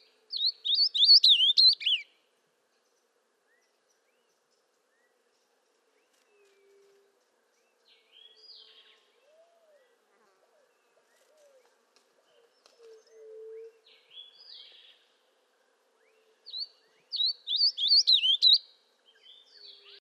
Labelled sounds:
Red-breasted Chat (Granatellus venustus)